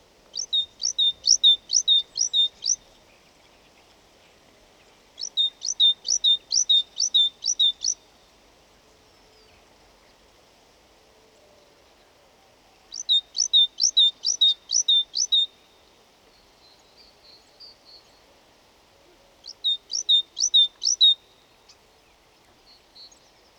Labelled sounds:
Great Tit (Parus major)
- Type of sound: song